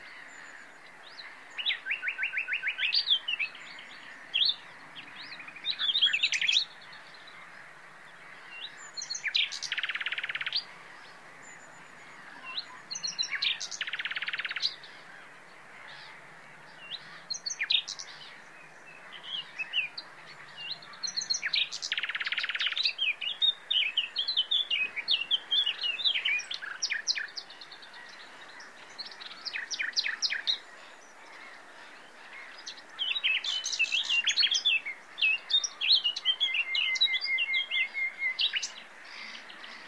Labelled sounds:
Common Nightingale (Luscinia megarhynchos)
- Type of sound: song